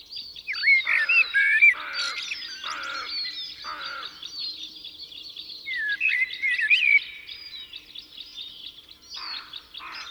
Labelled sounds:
Common Blackbird (Turdus merula)
- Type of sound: song